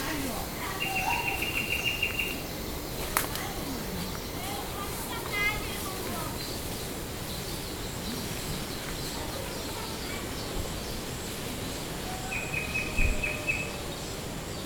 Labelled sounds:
Grey-eared Honeyeater (Lichmera incana)
- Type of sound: call
- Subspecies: flavotincta
- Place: Cook's Bay coastal forest, Vanuatu
- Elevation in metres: 12
- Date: 2020-12-10 12:33